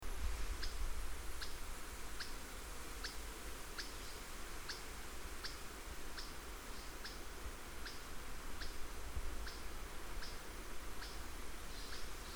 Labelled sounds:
Streaked Flycatcher (Myiodynastes maculatus)
- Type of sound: song
- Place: Forestal Belga (Cruce Caballero), San Pedro, Misiones, Argentina
- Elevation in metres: 420
- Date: 2019-10-12 10:00
- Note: BLL523-05 "AVES ARGENTINAS/AOP Inventario Fauna"